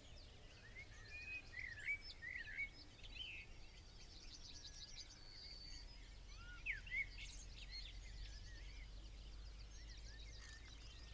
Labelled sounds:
Yellowhammer (Emberiza citrinella)